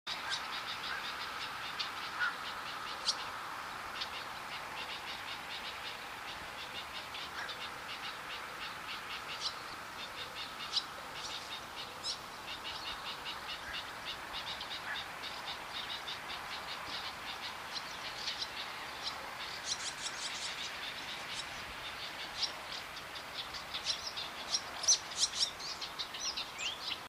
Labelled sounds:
Barn Swallow (Hirundo rustica)
- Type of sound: flight call
- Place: centro de visitantes José Antonio Valverde, aznalcázar, sevilla, andalucía, Spain
- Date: 2015-06-25
- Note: Grabado cerca de este refugio. Se ha colocado un centro de interpretación de la naturaleza cerca de esta laguna con tarays y algunos árboles donde cría una colonia de diversas especies de ardéidos